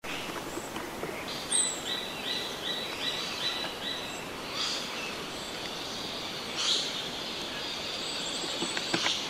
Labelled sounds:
Lovely Fairywren (Malurus amabilis)
- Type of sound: call
- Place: Rossville, Cook Shire, Queensland, Australia
- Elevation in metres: 260
- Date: 2015-07-21 10:30